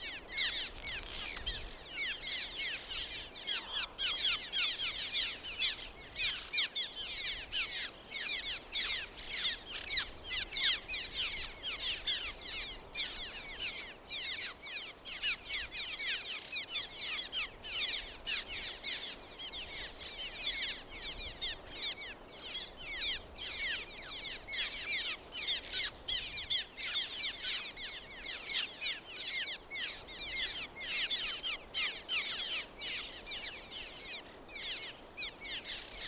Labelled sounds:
American Cliff Swallow (Petrochelidon pyrrhonota)